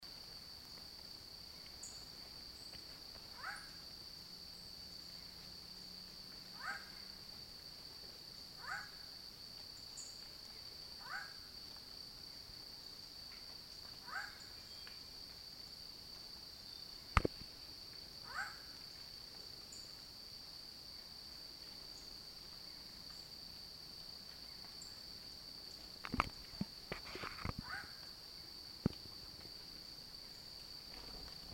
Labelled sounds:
Yellow-billed Cacique (Amblycercus holosericeus)
- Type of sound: call
- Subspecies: holosericeus
- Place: Parque Nacional La Muralla, Olancho, Honduras
- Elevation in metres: 900
- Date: 2015-12-21 09:00